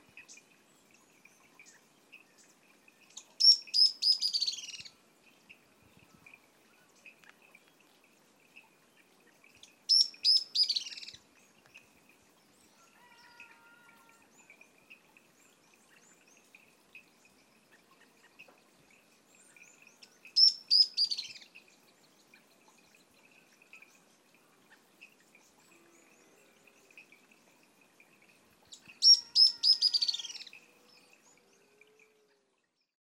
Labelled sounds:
Line-cheeked Spinetail (Cranioleuca antisiensis)
- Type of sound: song